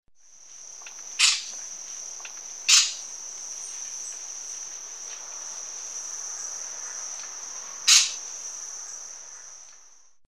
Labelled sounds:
Lineated Foliage-gleaner (Syndactyla subalaris)
- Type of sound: alarm call
- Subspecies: subalaris
- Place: Pichincha: Mindo area, Ecuador
- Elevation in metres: 1400